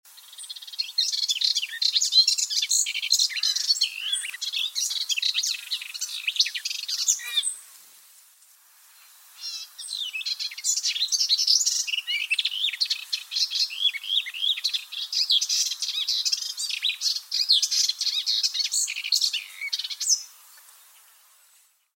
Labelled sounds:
Melodious Warbler (Hippolais polyglotta)
- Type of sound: song
- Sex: male
- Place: Margem do Rio Minho, Vila Nova de Cerveira, Viana do Castelo, Portugal
- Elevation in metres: 10
- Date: 2022-06-18 10:34